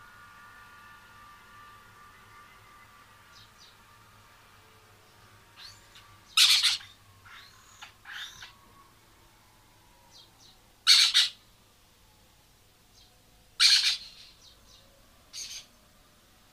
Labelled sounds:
Lesser Kestrel (Falco naumanni)